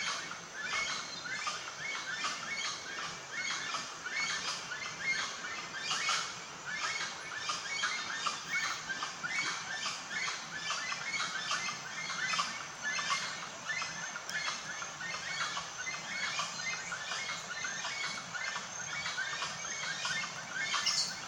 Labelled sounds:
Grey-headed Chachalaca (Ortalis cinereiceps)
- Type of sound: alarm call